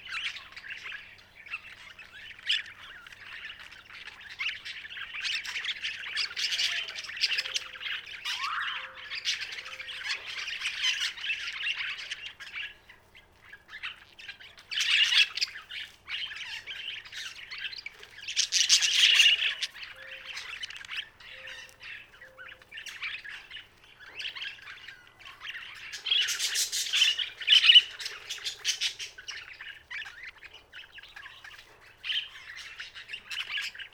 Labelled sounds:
Budgerigar (Melopsittacus undulatus)
- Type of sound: call